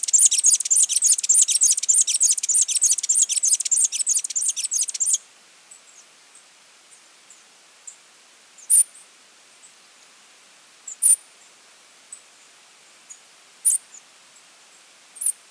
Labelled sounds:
Scarlet-bellied Mountain Tanager (Anisognathus igniventris)